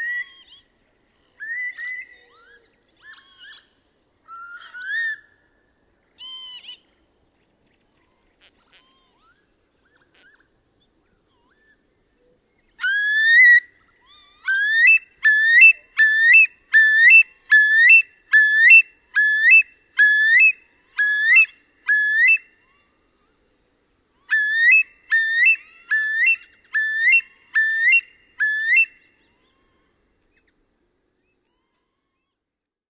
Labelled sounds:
Eurasian Curlew (Numenius arquata)